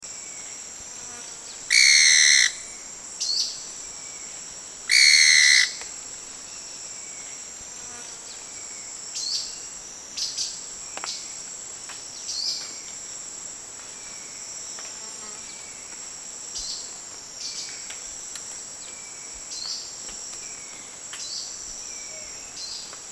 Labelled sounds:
Double-banded Pygmy Tyrant (Lophotriccus vitiosus)
- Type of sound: song
- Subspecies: guianensis
- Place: Roura, Montagne Maripa, French Guiana
- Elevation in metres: 20
- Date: 2010-07-13